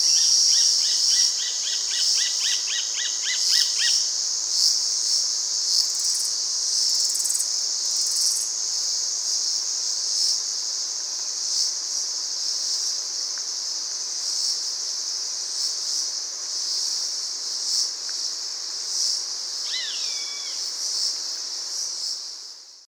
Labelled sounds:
Roadside Hawk (Rupornis magnirostris)